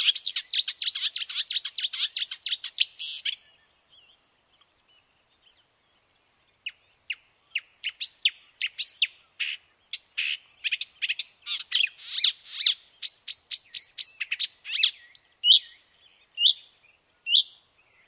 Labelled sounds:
Marsh Warbler (Acrocephalus palustris)